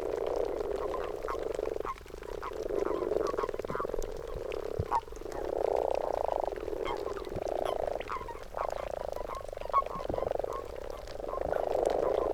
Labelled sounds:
Common Frog (Rana temporaria)
- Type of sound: advertisement call